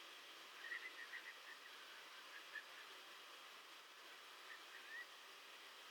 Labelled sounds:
Eurasian Whimbrel (Numenius phaeopus)
- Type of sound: nocturnal flight call
- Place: Plaça Vila VNG - Catalunya, Spain
- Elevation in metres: 20
- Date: 2021-08-08 05:34